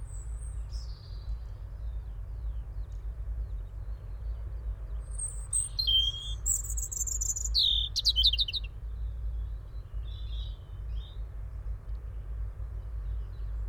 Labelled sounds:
European Robin (Erithacus rubecula)
- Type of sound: song